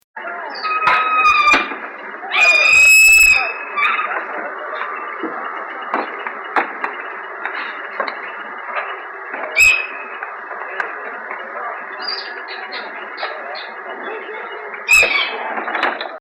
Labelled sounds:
Long-crested Eagle (Lophaetus occipitalis)
- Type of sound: call
- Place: Rwinkavu, Rwanda
- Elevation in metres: 1364
- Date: 2009-09-20 08:40
- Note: large chick calling from nest in fig tree